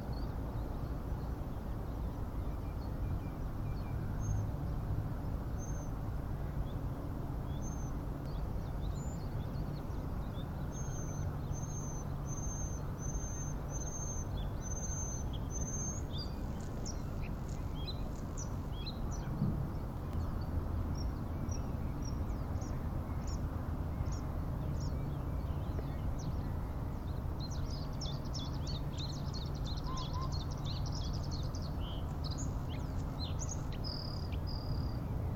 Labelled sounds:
Bluethroat (Luscinia svecica)
- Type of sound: song